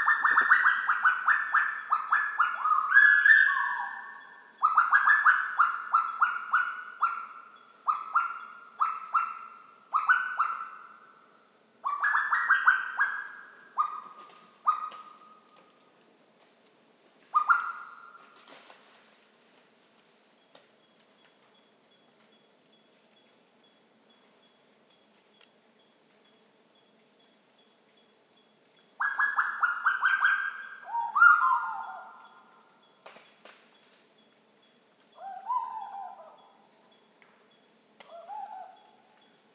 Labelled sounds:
Black-billed Koel (Eudynamys melanorhynchus)
- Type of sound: call